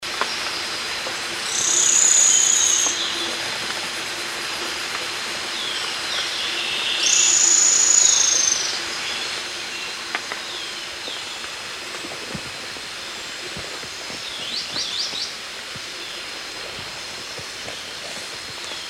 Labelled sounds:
Foothill Stipplethroat (Epinecrophylla spodionota)
- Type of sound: song
- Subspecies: spodionota
- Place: Napo: Napo Galeras, Ecuador
- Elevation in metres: 1175
- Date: 2005-04-01 06:10
- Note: Call at 15 s another species? Humid primary forest